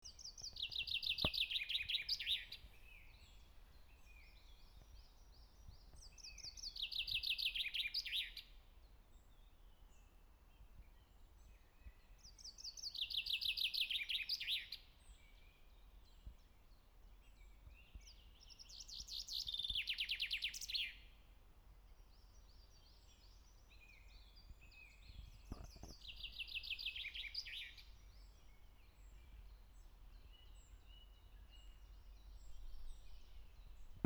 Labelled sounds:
Common Chaffinch (Fringilla coelebs)
- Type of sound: song
- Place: Heikkilänmetsä, Valkeakoski, Pirkanmaa, Finland
- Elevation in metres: 80
- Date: 2016-06-18 20:30
- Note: Adult male was singing in old taiga forest, some 10 meters away from me. Recorded with Olympus LS-P2, no modification of recording